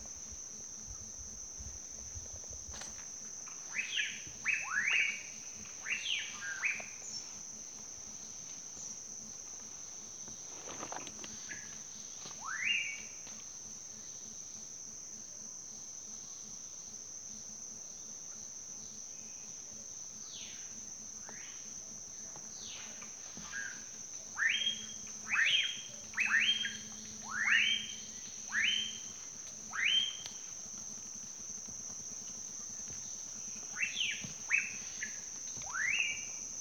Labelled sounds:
Melodious Blackbird (Dives dives)
- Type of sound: song